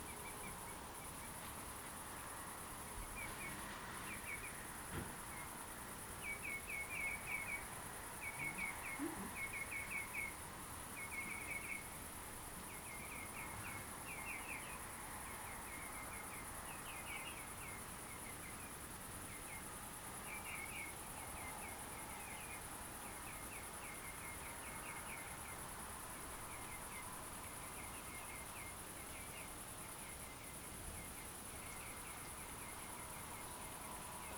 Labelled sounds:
Common Greenshank (Tringa nebularia)
- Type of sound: flight call, nocturnal flight call
- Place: Ulrum, Het Hogeland, Groningen, Netherlands
- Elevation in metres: 0
- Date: 2022-08-16 23:43
- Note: Recorder: Zoom H6 Editing: Audacity (High-pass filter 250Hz/6dB, sound normalized to -30dB)